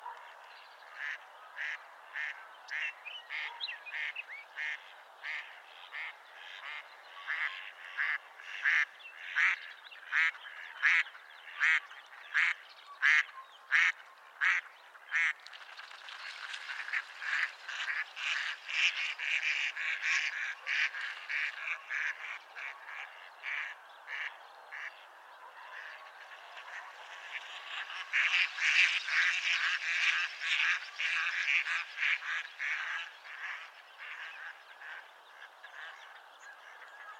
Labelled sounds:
Mexican Duck (Anas diazi)
- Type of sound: alarm call, call
- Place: Parque Estatal Sierra Morelos, Toluca de Lerdo, Toluca, Estado de México, Mexico
- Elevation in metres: 2700
- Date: 2022-02-14 07:30